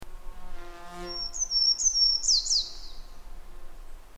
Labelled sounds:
Townsend's Warbler (Setophaga townsendi)
- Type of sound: Recorded on a Marantz PMD661 recorder using a Sennheiser ME66 microphone. playback-used:no